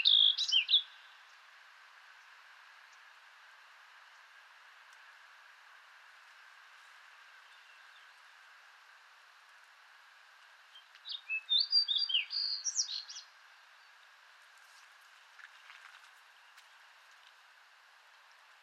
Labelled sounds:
Slate-colored Fox Sparrow (Passerella schistacea)